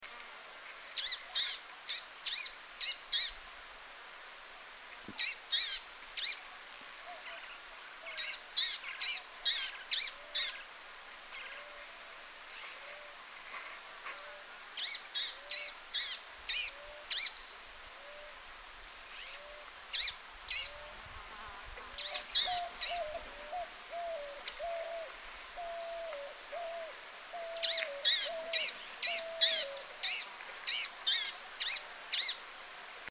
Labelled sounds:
Blue-grey Gnatcatcher (Polioptila caerulea)
- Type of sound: call
- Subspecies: obscura
- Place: Sierra Las Pirras, Baja California Sur, Mexico
- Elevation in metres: 1100
- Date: 2015-05-01 08:19